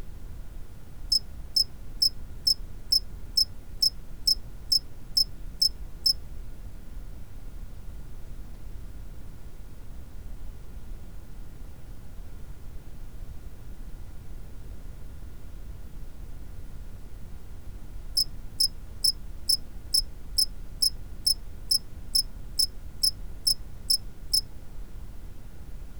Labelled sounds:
Ectatoderus argentatus
- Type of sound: calling song
- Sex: male
- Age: adult
- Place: Nakhon Ratchasima, Khao Yai, Nam Tok Pakluai Mai (Orchid waterfall), Thailand
- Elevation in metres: 650
- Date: 1995-06-16 04:00
- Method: studio recording
- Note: Filename: 2536_3mo.wav; tape no.: D32; filter: cut below 500 Hz; schwaches Kunstlicht nach dunkel